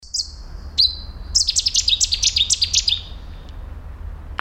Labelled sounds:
Cetti's Warbler (Cettia cetti)
- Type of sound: song
- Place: Plaiaundi, Irun, Gipuzkoa, Euskadi, Spain
- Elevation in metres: 0
- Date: 2016-04-21 9:26